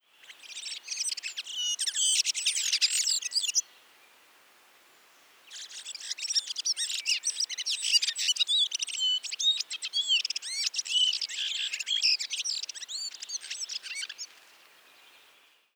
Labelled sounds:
Redwing (Turdus iliacus)
- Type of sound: subsong
- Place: Väänikvere, Tartu, Tartu County, Estonia
- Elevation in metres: 60
- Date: 2022-04-13 08:30